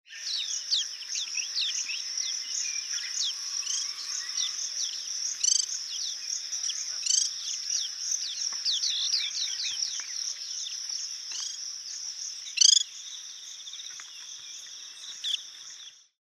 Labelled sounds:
Pale White-eye (Zosterops flavilateralis)
- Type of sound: call
- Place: Kilimanjaro Golf and Wildlife Estate, Usa River, Arusha, Tanzania
- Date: 2019-10-28 17:30